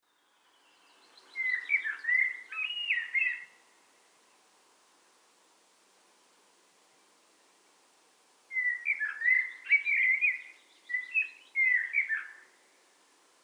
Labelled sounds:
Common Blackbird (Turdus merula)
- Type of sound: song
- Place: Høsbjør, Ringsaker, County of Hedmark, Norway
- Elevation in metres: 150
- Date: 2017-05-26 21:45